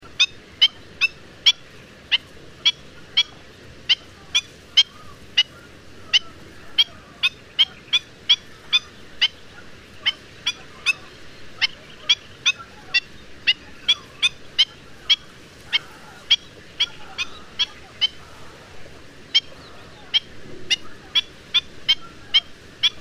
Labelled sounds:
Black-winged Stilt (Himantopus himantopus)
- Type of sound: call
- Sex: male
- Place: El Baix Ebre (near L'Ampolla), Tarragona, Catalunya, Spain
- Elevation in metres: 0
- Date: 2015-07-18 20:27
- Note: while is foraging